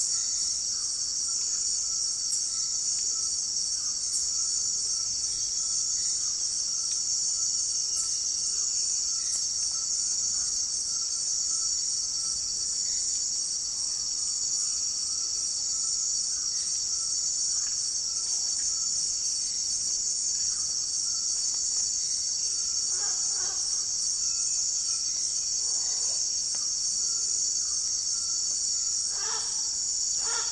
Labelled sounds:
Southern Mealy Amazon (Amazona farinosa)